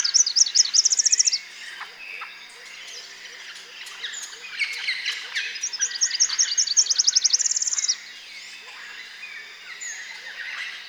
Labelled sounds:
Tropical Parula (Setophaga pitiayumi)
- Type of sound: song